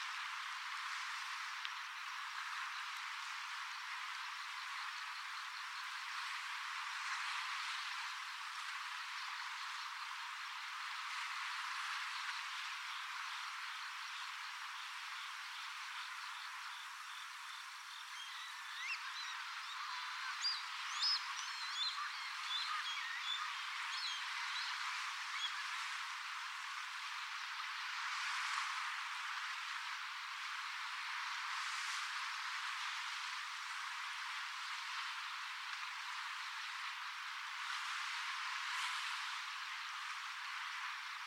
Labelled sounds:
Swinhoe's Storm Petrel (Hydrobates monorhis)